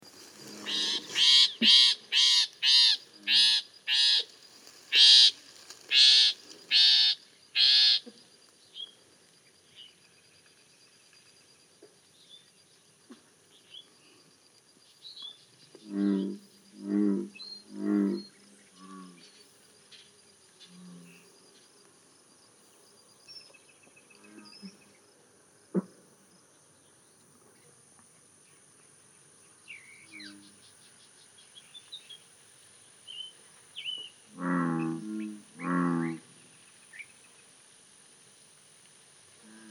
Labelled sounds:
Loggerhead Shrike (Lanius ludovicianus)
- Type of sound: call
- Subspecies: excubitorides
- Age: adult
- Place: San Bernardino National Wildlife Refuge, Cochise County, Arizona, United States
- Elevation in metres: 1100
- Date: 2020-07-15 12:53
- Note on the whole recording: single bird calling intermittently (once a minute on average); did not breed at this location--either local dispersal or migrant/wintering bird